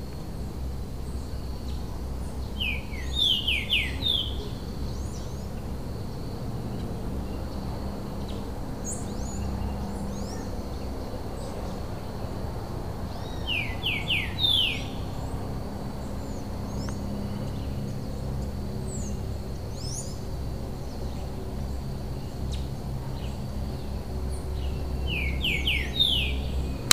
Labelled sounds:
Green-winged Saltator (Saltator similis)
- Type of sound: song